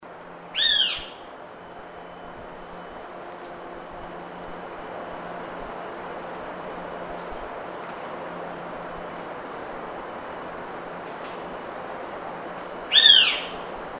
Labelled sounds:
Blue-winged Pitta (Pitta moluccensis)
- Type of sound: alarm call
- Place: Taman Negara, Pahang, Malaysia
- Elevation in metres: 75
- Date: 2007-08-10